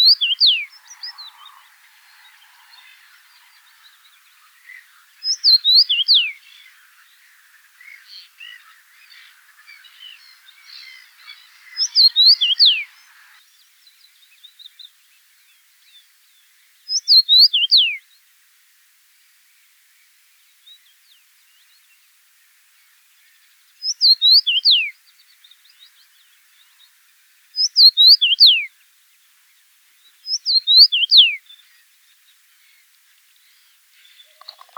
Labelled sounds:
Common Rosefinch (Carpodacus erythrinus)
- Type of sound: song